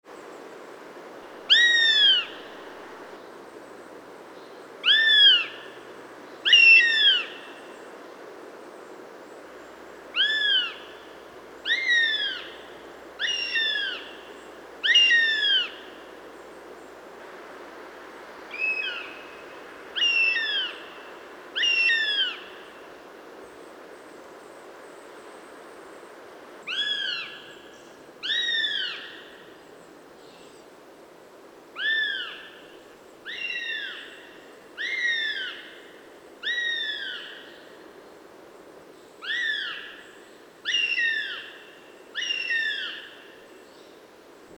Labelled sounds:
Northern Goshawk (Accipiter gentilis)
- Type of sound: begging call
- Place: Hallåsen, Almnäs Hjo Västergötland, Sweden
- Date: 2012-08-05 11:39
- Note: Begging juvenil